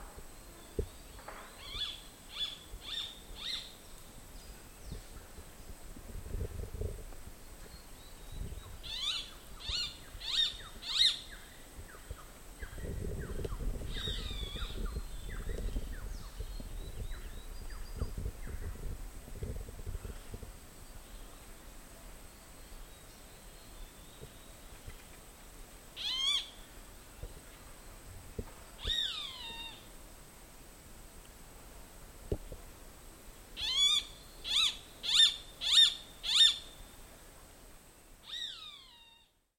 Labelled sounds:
Roadside Hawk (Rupornis magnirostris)
- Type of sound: call